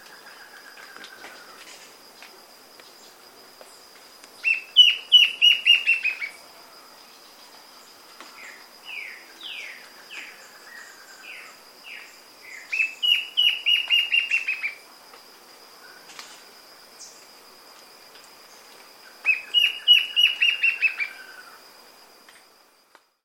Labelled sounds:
Parker's Antbird (Cercomacroides parkeri)
- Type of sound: song